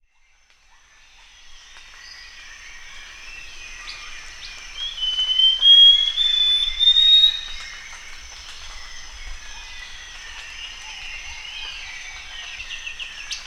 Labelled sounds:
Scaly-crowned Babbler (Malacopteron cinereum)
- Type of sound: song
- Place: Danum Valley, Sabah, Borneo, Malaysia
- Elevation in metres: 300